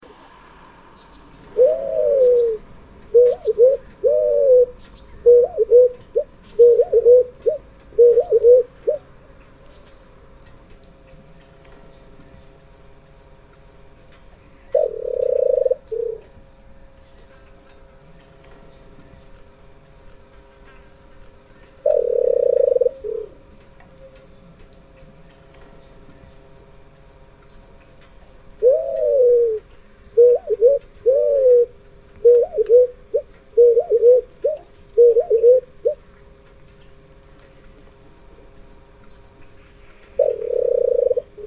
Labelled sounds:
White-crowned Pigeon (Patagioenas leucocephala)
- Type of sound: call, song
- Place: Boca Chica Key, Monroe Co., Florida, United States
- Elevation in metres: 1
- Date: 2012-05-16 20:00
- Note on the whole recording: natural vocalization; song and call from an unseenbird singing in mangrove forest in the evening